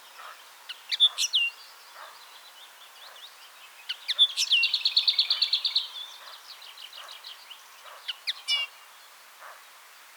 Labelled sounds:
Common Linnet (Linaria cannabina)
- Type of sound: song